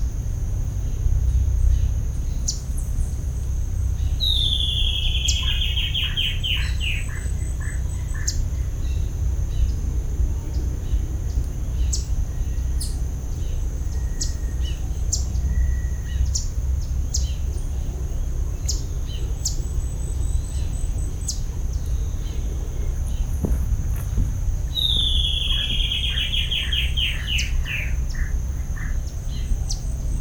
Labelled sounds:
White-bellied Antbird (Myrmeciza longipes)
- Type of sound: song